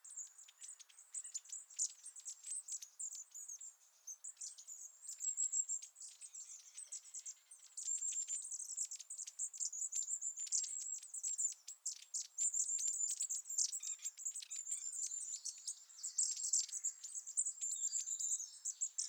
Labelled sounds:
Long-tailed Tit (Aegithalos caudatus)
- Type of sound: call
- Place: Hensies, Hainaut, Région wallonne, Belgium
- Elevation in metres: 20
- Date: 2016-02-16 13:30